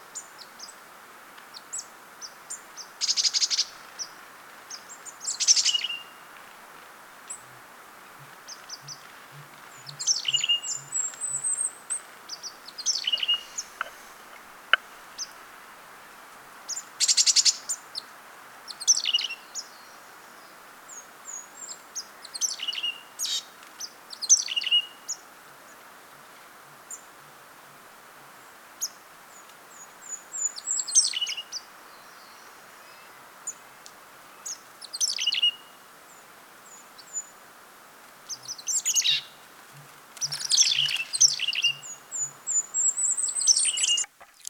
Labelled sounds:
Mountain Chickadee (Poecile gambeli)
- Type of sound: song